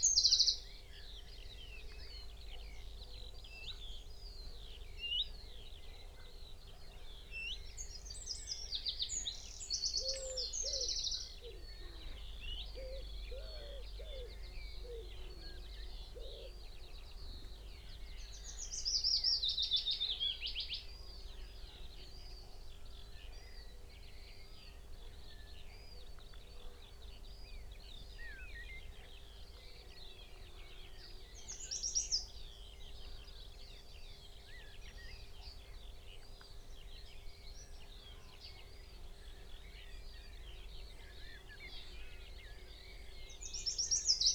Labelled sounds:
Willow Warbler (Phylloscopus trochilus)